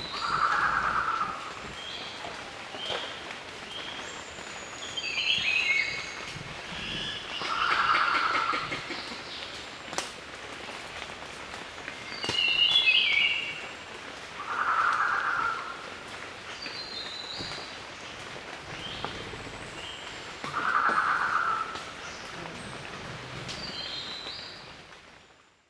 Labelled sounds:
Grey Peacock-Pheasant (Polyplectron bicalcaratum)
- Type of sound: call